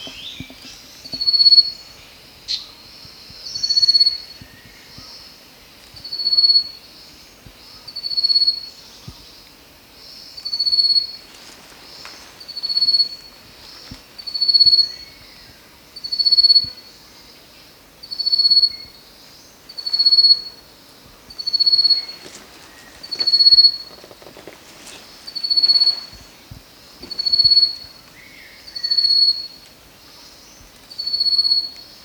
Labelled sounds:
Rufous-faced Warbler (Abroscopus albogularis)
- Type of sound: song
- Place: Măng Đen, Kon Plông, Kon Tum, Vietnam
- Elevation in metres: 1100
- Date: 2023-03-18 10:28